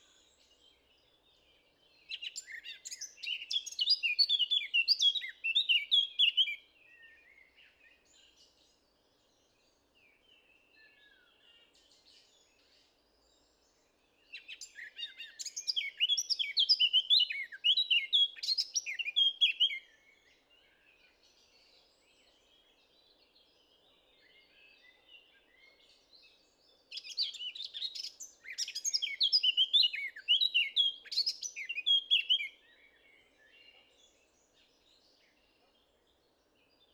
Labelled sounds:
Eurasian Blackcap (Sylvia atricapilla)
- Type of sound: song